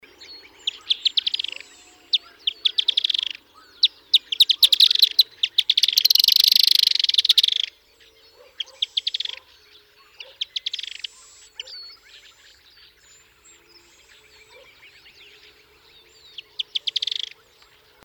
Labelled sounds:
Firewood-gatherer (Anumbius annumbi)
- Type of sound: song
- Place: Barra do Quaraí, Brazil
- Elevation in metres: 70
- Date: 2004-04-05 1:27